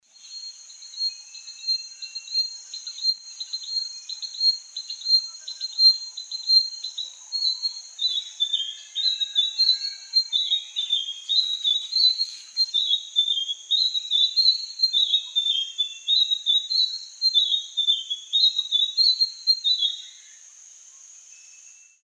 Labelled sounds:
Forest Robin (Stiphrornis erythrothorax)
- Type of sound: song
- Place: Kirimia, Semuliki National Park, Bundibugyo, Western Region, Uganda
- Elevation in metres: 700
- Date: 2015-03-07 07:55
- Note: One individual singing from the ground or a low perch. Habitat: secondary evergreen forest, primary evergreen forest